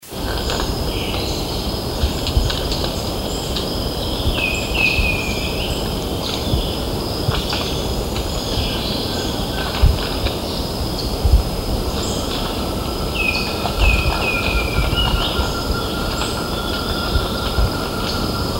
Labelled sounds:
Black-and-white Becard (Pachyramphus albogriseus)
- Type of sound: song
- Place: Morona-Santiago: w-slope Cord. de Cutucú, Ecuador
- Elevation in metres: 1495
- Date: 2002-08-17 09:00